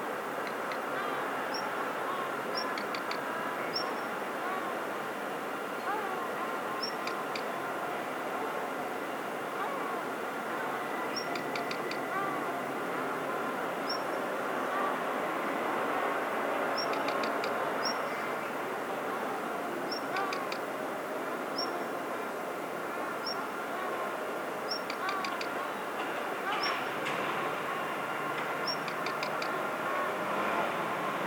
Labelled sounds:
Black Redstart (Phoenicurus ochruros)
- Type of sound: alarm call, call
- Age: adult
- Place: Montpellier, Hérault, Occitanie, France
- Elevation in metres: 30
- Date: 2020-04-12 20:35